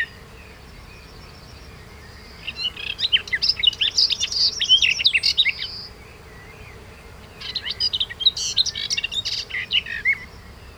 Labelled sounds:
Garden Warbler (Sylvia borin)